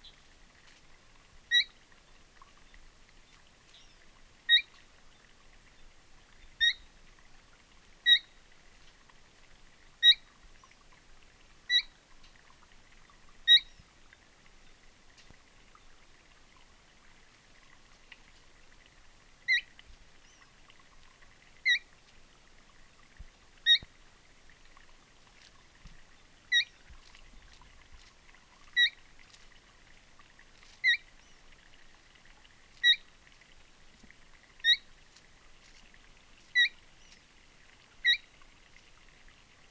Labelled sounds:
Mouse-colored Tapaculo (Scytalopus speluncae)
- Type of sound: call